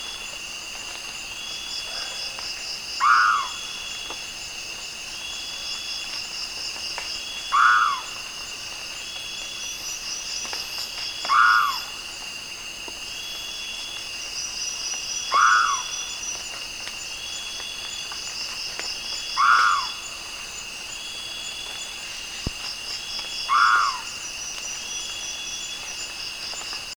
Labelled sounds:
Blyth's Frogmouth (Batrachostomus affinis)
- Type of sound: song